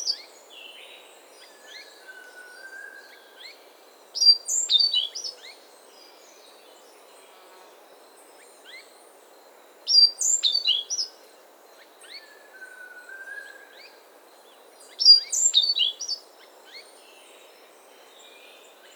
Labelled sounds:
Orange-billed Nightingale-Thrush (Catharus aurantiirostris)
- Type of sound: song